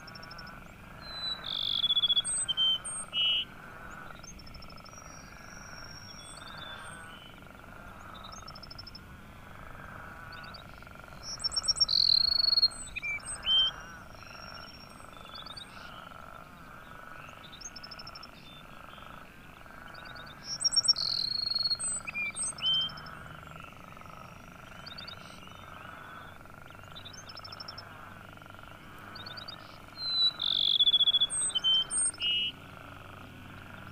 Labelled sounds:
Cassin's Sparrow (Peucaea cassinii)
- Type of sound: song